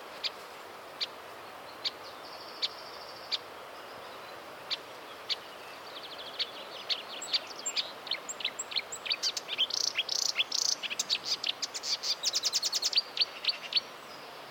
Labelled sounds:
Marsh Warbler (Acrocephalus palustris)
- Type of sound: song